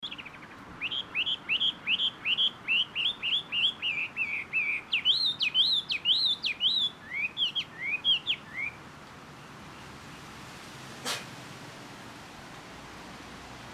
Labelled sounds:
Taiwan Hwamei (Garrulax taewanus)
- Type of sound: song
- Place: nr Kenting National Park, Taiwan
- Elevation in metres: 50
- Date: 2009-04-22 13:00